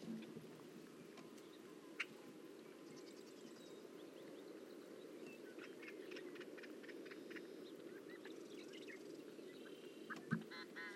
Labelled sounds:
Yellow-headed Blackbird (Xanthocephalus xanthocephalus)